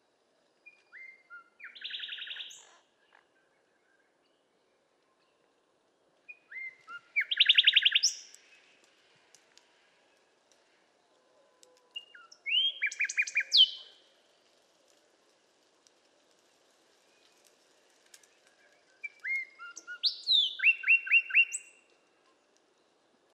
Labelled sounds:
Sinaloa Wren (Thryophilus sinaloa)
- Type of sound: song